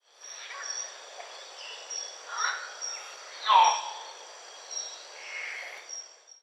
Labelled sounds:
Trumpet Manucode (Phonygammus keraudrenii)
- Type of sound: call, advertising call
- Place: Iron Range NP, Queensland, Australia
- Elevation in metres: 40
- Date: 2013-07-22 07:00